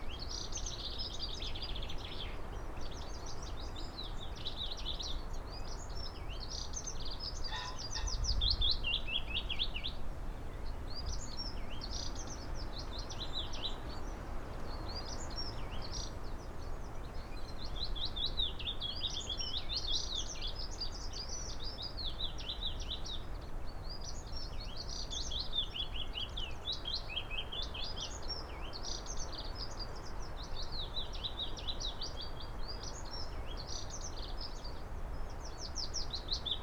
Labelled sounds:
Willow Warbler (Phylloscopus trochilus)
- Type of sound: song